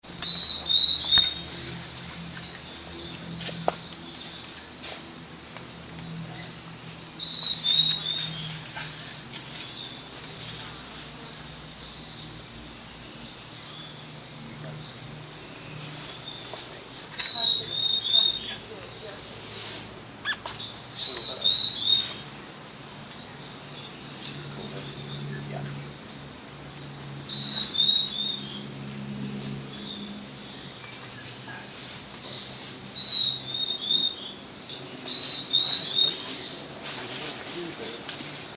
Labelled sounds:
Southern Beardless Tyrannulet (Camptostoma obsoletum)
- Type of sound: song
- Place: Carara National Park, Puntarenas Province, Costa Rica
- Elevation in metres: 20
- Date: 2014-01-19 09:30